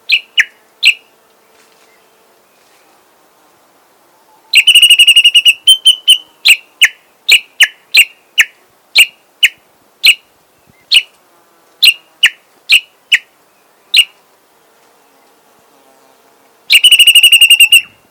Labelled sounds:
Japanese Bush Warbler (Horornis diphone)
- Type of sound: alarm call